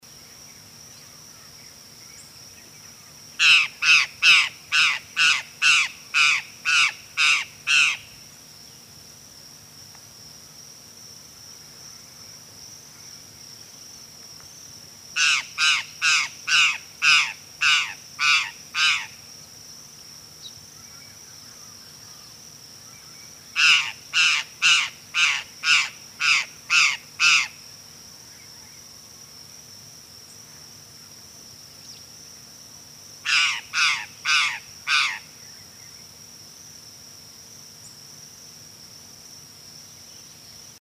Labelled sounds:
Curl-crested Jay (Cyanocorax cristatellus)
- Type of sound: Call
- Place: Los Lagos Reserve/ Selvablue, Bolivia
- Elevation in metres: 190
- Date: 2006-08-12